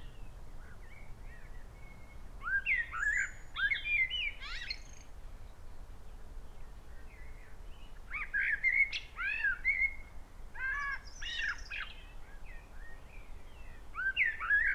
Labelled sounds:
Common Blackbird (Turdus merula)
- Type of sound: song